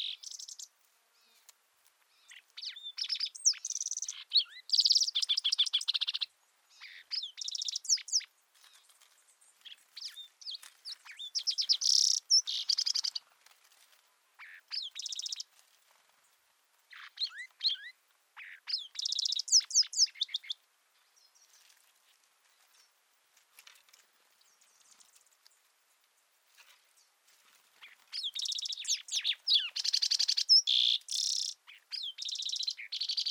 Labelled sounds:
Green-tailed Towhee (Pipilo chlorurus)
- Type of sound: song